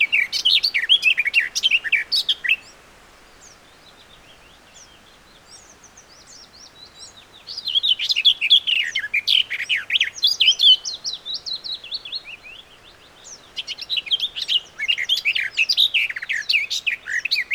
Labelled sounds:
Garden Warbler (Sylvia borin)